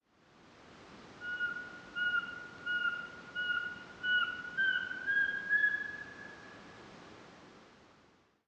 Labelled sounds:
Eurasian Pygmy Owl (Glaucidium passerinum)
- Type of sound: song, autumn song
- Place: Häggnäs, Vindeln Municipality, Västerbottens län, Sweden
- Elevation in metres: 130
- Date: 2021-10-11 20:00